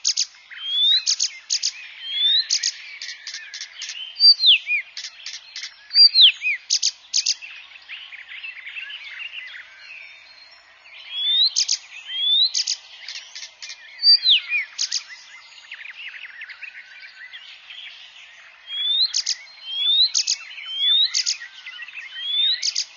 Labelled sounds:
Blyth's Reed Warbler (Acrocephalus dumetorum)